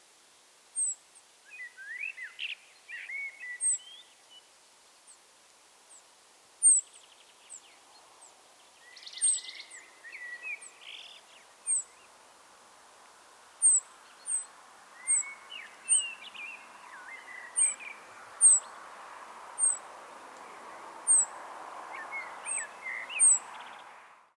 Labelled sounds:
Rock Bunting (Emberiza cia)
- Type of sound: alarm call